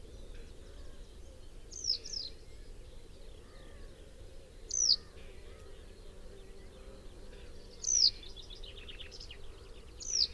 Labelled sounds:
Western Yellow Wagtail (Motacilla flava)
- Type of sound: call, flight call
- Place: Ryedale District (near Helperthorpe), North Yorkshire, England, United Kingdom
- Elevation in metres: 80
- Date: 2018-06-01 05:48